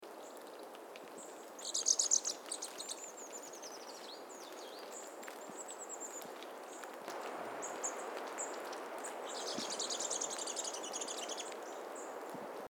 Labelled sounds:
Eurasian Treecreeper (Certhia familiaris)
- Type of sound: call
- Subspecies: macrodactyla
- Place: Hajnówka, Hajnówka County, Podlaskie Voivodeship, Poland
- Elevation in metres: 190
- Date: 2013-04-01 08:37
- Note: Never heard these calls before from Certhia! Two birds interacting on treetrunk, birds seemed very agitated. First series ends in song. Ssp. assumed